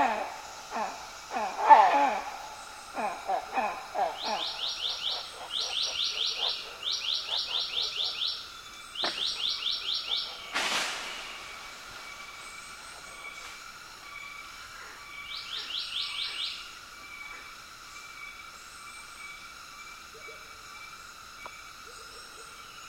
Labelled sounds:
Rufous Hornbill (Buceros hydrocorax)
- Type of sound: call